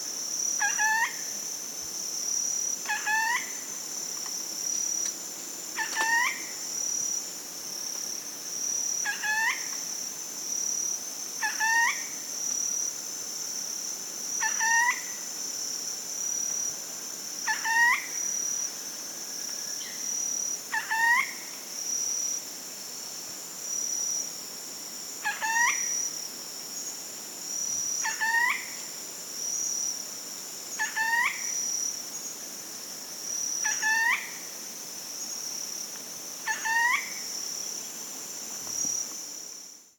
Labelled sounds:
Ruddy Foliage-gleaner (Clibanornis rubiginosus)